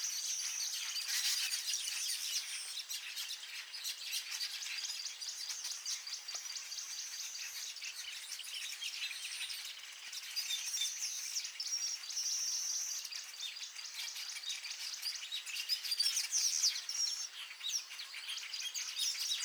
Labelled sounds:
Village Weaver (Ploceus cucullatus)
- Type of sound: song